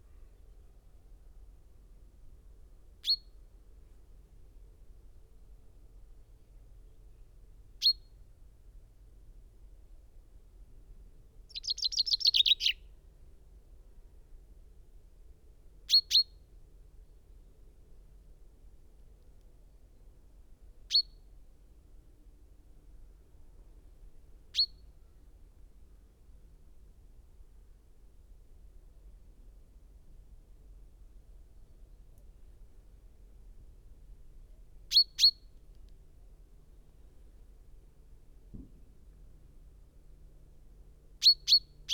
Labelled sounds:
Common Chaffinch (Fringilla coelebs)